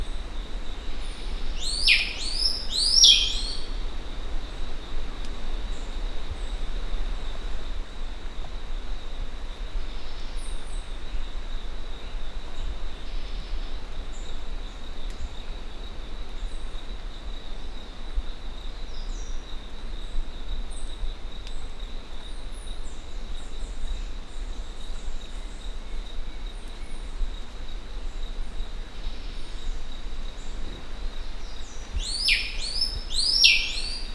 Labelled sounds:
Cinnamon-vented Piha (Lipaugus lanioides)
- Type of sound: song
- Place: Macarani, Bahia, Brazil
- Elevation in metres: 320
- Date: 2016-09-23 13:00